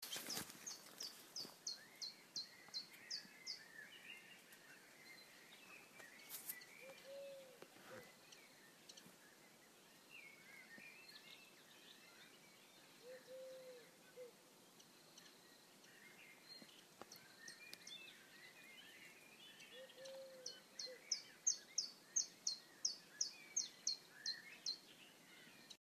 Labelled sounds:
Common Chiffchaff (Phylloscopus collybita)
- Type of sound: song
- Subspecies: unclear
- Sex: male
- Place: Snaim Stram Upper Hermon, Israel
- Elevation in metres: 1400
- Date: 2013-05-01 12:00
- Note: This recording is of a Chiffchaf, one of 12 very territorial birds seen in Snaim stream in the Uppr Hermon mountain (near Man pool) these out of range birds are very territorial found on 29.4.13 by Noam Weiss and Yoav Perlman and were supposed to be Phylloscopus sindianus (Sp. that breeds in Turkey) it is now quite cleer that thise are not Mountain Chiffchafs but still Sub Sp. is not clear